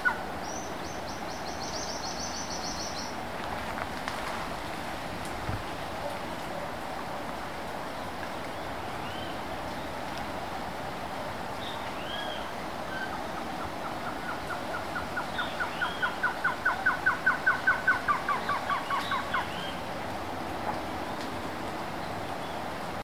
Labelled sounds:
Blue-crowned Trogon (Trogon curucui)
- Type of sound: song